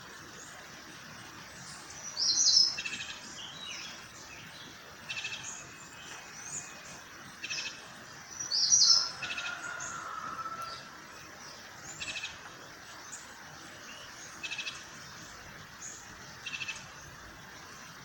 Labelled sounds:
Isthmian Wren (Cantorchilus elutus)
- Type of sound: call, song
- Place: El Valle de Antón, Coclé Province, Panama
- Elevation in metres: 600
- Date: 2020-10-04 07:42
- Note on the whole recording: Here I merged and edited four recordings taken over 10 minutes. This includes what I call this species' "shrill" song (e.g., 0.01) and what I call its "pretty" song (e.g., 1:09, 2:06, 2:20). The churr at 1:56 was a Rufous-breasted Wren